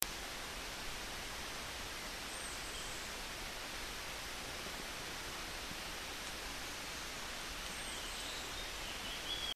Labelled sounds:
Ashy-headed Tyrannulet (Phyllomyias cinereiceps)
- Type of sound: song
- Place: La Aurora, Galan, Yariguies, Santander, Colombia
- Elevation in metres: 2700
- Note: Former Mystery 857